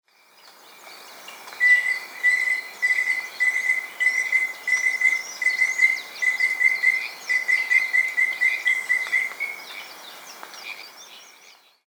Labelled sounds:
Chestnut-naped Antpitta (Grallaria nuchalis)
- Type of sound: song
- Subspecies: obsoleta
- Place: Esmeraldas: Cayapachupa, Cordillera de Toisán, Cotacachi-Cayapas Ecological Reserve, Ecuador
- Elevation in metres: 3200